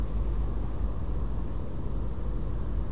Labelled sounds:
Redwing (Turdus iliacus)
- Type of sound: flight call, nocturnal flight call
- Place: Great Britain (near Hunmanby), North Yorkshire, England, United Kingdom
- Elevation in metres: 60
- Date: 2020-12-01 21:30